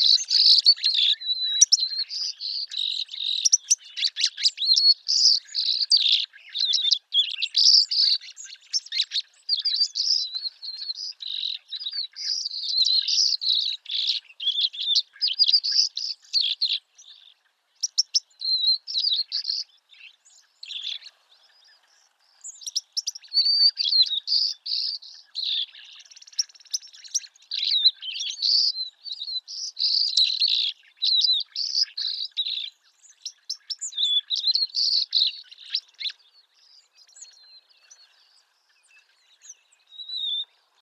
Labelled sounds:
White-crowned Sparrow (Zonotrichia leucophrys)